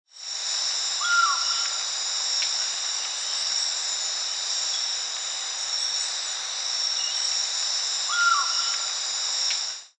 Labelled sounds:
Spectacled Owl (Pulsatrix perspicillata)
- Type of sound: call
- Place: Lower Rio Caura area, Bolivar, Venezuela
- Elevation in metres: 90
- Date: 1993-11-03 01:00